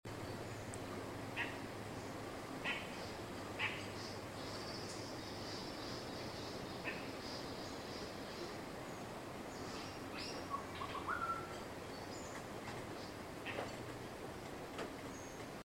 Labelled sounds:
Oriental Dollarbird (Eurystomus orientalis)
- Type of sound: call
- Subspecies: pacificus
- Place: Cassowary House, Kuranda, Queensland, Australia
- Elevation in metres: 360
- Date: 2014-10-21 10:00
- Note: A migrant returning from New Guinea, it first arrived on 20 Oct and was still here this morning, giving the usual quacking call